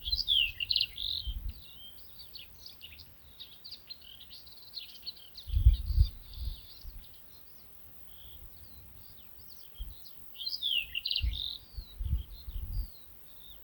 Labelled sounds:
Black-headed Bunting (Emberiza melanocephala)
- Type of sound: song